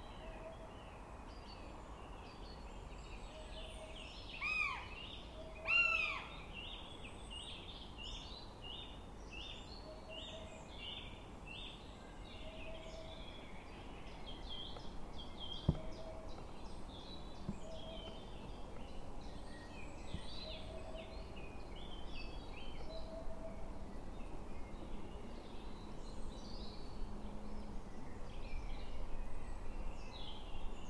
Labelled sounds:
Northern Goshawk (Accipiter gentilis)
- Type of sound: call